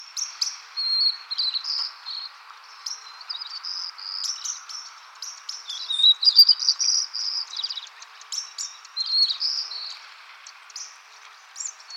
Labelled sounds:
White-crowned Sparrow (Zonotrichia leucophrys)
- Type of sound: song
- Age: adult
- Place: Fort McDowell, Maricopa County, Arizona, United States
- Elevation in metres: 480
- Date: 2019-12-09 12:39